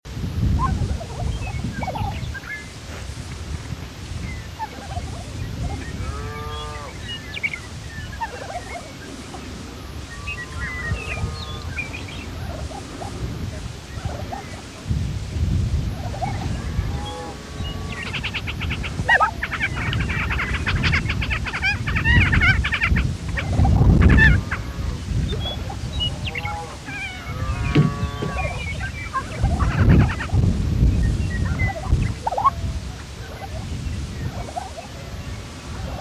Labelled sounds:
Lesser Prairie Chicken (Tympanuchus pallidicinctus)
- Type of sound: call
- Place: Lek near Campo, Colorado, United States
- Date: 2001-04-07
- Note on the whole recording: Score for entire cut